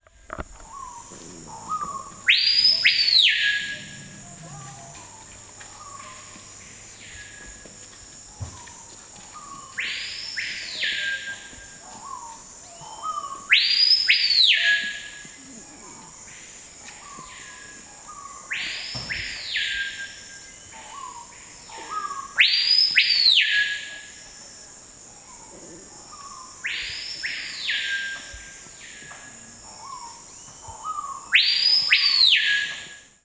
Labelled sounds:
Screaming Piha (Lipaugus vociferans)
- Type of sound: song
- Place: Fredberg proper approach trail, Sipaliwini, Suriname
- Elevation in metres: 130
- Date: 2023-02-28 13:00